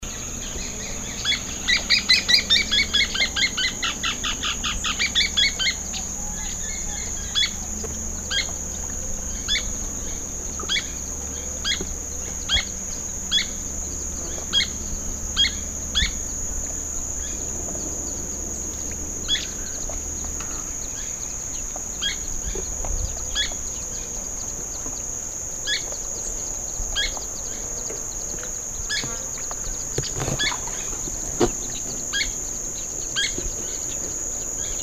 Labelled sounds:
Rusty-backed Spinetail (Cranioleuca vulpina)
- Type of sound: call, song
- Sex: female, male
- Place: Piracicaba, São Paulo, Brazil
- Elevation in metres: 460
- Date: 2013-02-22 10:00